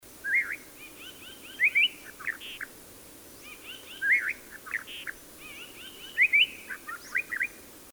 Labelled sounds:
Yellow-browed Bulbul (Acritillas indica)
- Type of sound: call
- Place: Usoda, Uttara Kannada, Karnataka, India
- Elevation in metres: 600
- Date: 2014-05-07 16:30